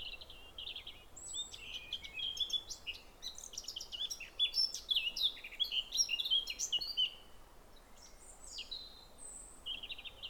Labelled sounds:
Eurasian Blackcap (Sylvia atricapilla)
- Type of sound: song